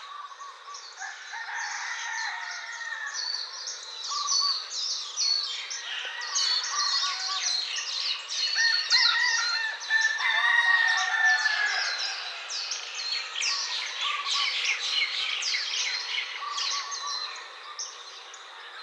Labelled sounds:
Red Junglefowl (Gallus gallus)
- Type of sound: call
- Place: Kauai (near Waimea), Kauai County, Hawaii, United States
- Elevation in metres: 1100
- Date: 2019-10-08 05:31